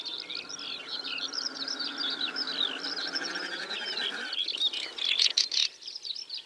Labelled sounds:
Swinhoe's Snipe (Gallinago megala)
- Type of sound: song, display
- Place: Kabansky District, Buryatiya Republits, Russian Federation
- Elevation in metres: 460
- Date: 2019-06-22 05:00